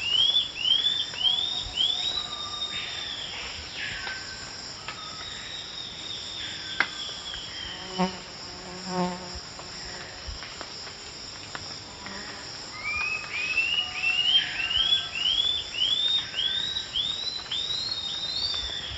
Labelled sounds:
Common Scale-backed Antbird (Willisornis poecilinotus)
- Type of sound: song